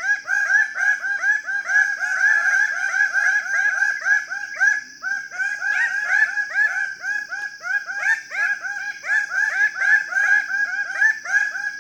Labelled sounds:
Red Bird-of-paradise (Paradisaea rubra)
- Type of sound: song